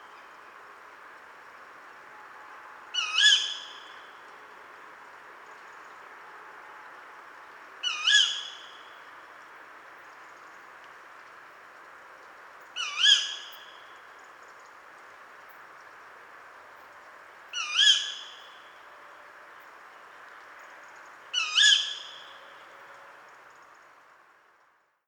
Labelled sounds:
Tawny Owl (Strix aluco)
- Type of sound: call